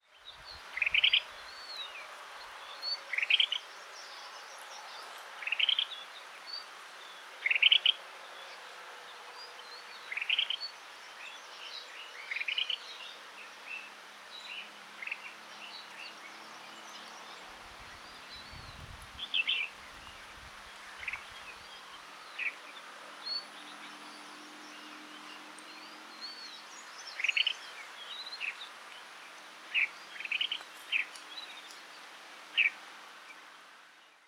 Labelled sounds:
Crested Finchbill (Spizixos canifrons)
- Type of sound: call
- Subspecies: ingrami
- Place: Muang Nan Highlands (Buffalo farm area), Luang Prabang, Laos
- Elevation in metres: 1700
- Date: 2024-04-13 10:00
- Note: 1-2 birds calling